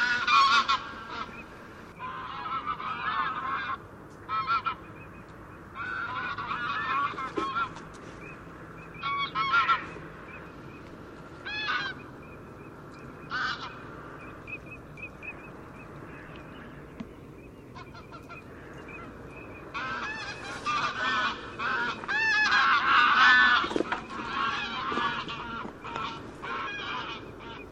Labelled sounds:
Greylag Goose (Anser anser)